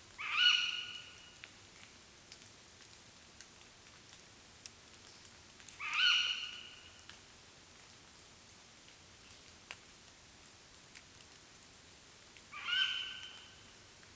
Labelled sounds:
Tawny Owl (Strix aluco)